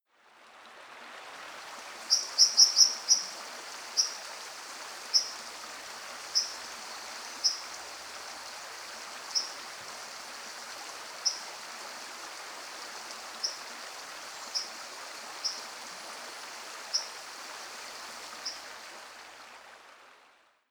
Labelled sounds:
White-throated Dipper (Cinclus cinclus)
- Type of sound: flight call
- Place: Detmold, Lippe, Nordrhein-Westfalen, Germany
- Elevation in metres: 140
- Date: 2017-05-24 16:05